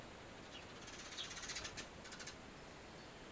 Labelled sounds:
Eurasian Tree Sparrow (Passer montanus)
- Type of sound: alarm call
- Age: adult
- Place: Dubrava, Brescki rajon, Brest Region, Belarus
- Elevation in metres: 160
- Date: 2021-06-11 05:51